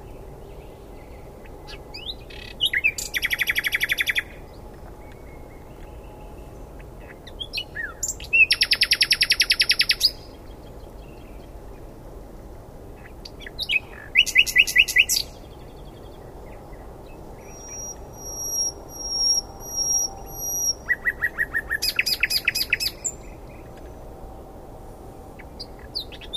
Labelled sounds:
Common Nightingale (Luscinia megarhynchos)
- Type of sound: song